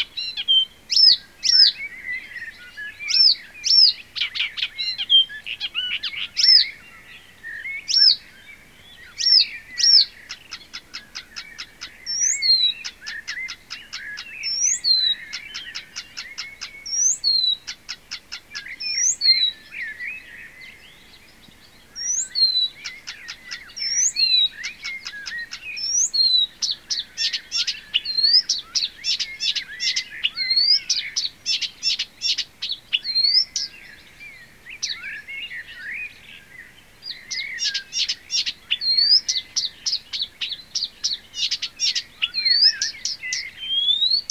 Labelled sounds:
Blyth's Reed Warbler (Acrocephalus dumetorum)
- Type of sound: song